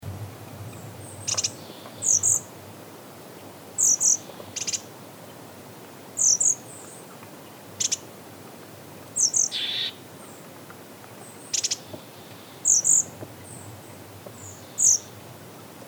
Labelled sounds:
Mexican Chickadee (Poecile sclateri)
- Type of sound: call
- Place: Rustler Park Rd, Chiricahua Natl Forest, Cochise County, Arizona, United States
- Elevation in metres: 2400
- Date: 2014-01-01 14:05
- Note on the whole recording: Same session and individuals as XC173157 and XC173158. Several birds foraging near roadside, making numerous chattering and some 'chick-a-dee' calls. Habitat is montane ponderosa pine forest. Noise below 100 Hz filtered